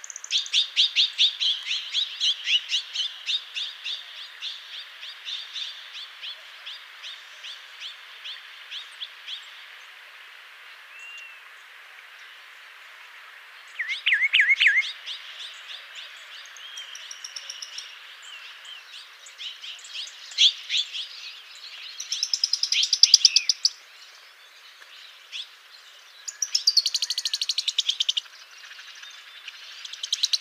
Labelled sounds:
Pyrrhuloxia (Cardinalis sinuatus)